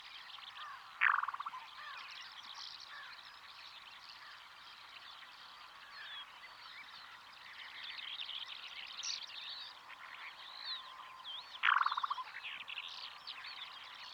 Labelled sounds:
Black-bellied Sandgrouse (Pterocles orientalis)
- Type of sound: call, flight call
- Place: Campo de Belchite (near Codo), Zaragoza, Aragon, Spain
- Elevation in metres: 260
- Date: 2022-05-18 06:00